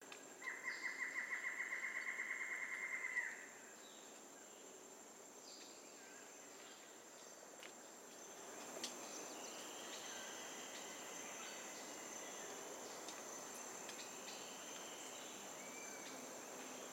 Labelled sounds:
Black-hooded Antshrike (Thamnophilus bridgesi)
- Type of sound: song
- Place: Tárcoles (near Tarcoles), Garabito, Puntarenas Province, Costa Rica
- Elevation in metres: 30
- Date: 2024-01-07 07:00